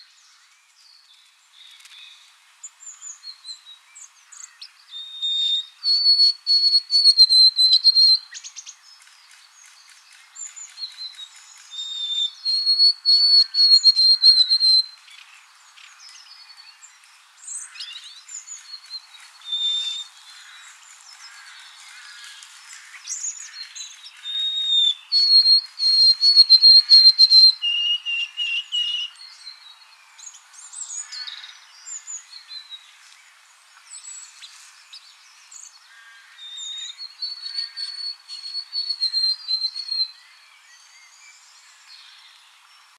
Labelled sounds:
White-throated Sparrow (Zonotrichia albicollis)
- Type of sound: song